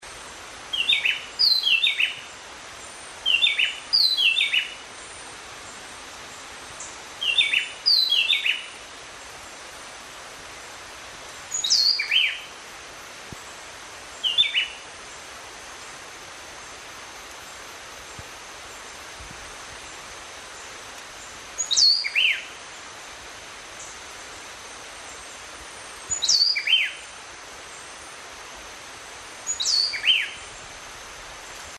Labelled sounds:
Grey-breasted Wood Wren (Henicorhina leucophrys)
- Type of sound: song
- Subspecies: leucophrys
- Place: Sector Colibrí, Cordillera del Cóndor (Zamora Chinchipe), Ecuador
- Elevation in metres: 1400
- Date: 2012-11-06 14:00
- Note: Especie común en la parte baja de este sector, la cual es remplazada en las mesetas de las partes altas por H leucoptera